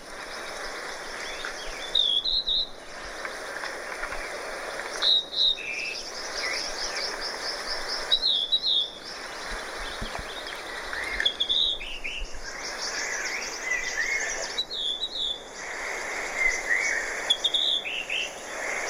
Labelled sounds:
Firethroat (Calliope pectardens)
- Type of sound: song